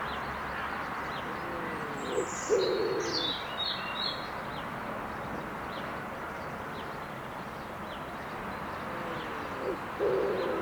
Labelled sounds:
Common Wood Pigeon (Columba palumbus)
- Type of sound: song